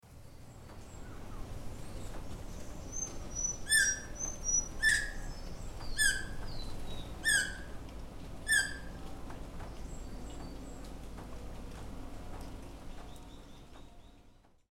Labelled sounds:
Belford's Melidectes (Melidectes belfordi)
- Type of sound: call
- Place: Mount Hagen, Western Highlands Province, Papua New Guinea
- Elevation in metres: 1700
- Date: 2018-12-23 12:30